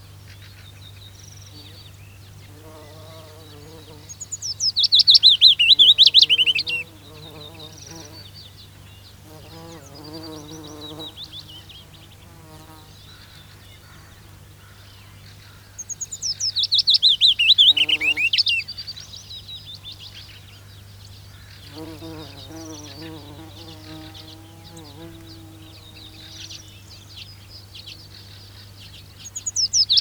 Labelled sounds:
Willow Warbler (Phylloscopus trochilus)
- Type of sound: song